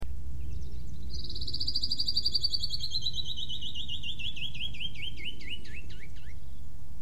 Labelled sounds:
Canyon Wren (Catherpes mexicanus)
- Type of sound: song
- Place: Livermore, Alameda County, California, United States
- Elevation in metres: 340
- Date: 2018-05-21 07:30
- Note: No modifications to recording. Was down in rocky slide area at bottom of canyon